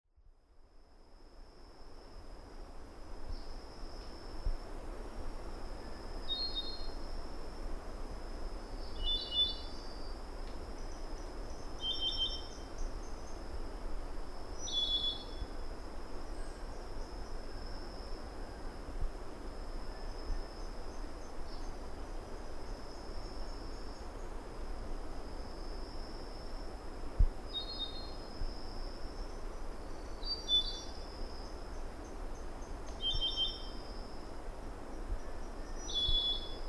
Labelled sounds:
Andean Solitaire (Myadestes ralloides)
- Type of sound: song
- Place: Nariño: Río Ñambí, Colombia
- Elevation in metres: 1400
- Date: 2016-08-16 18:00